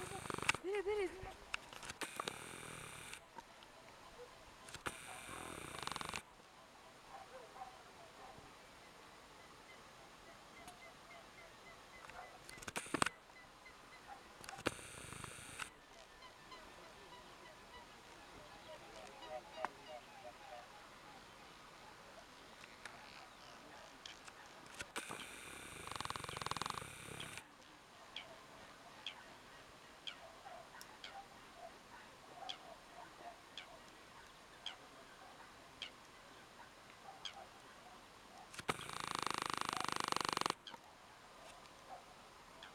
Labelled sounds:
Mute Swan (Cygnus olor)
- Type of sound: flight call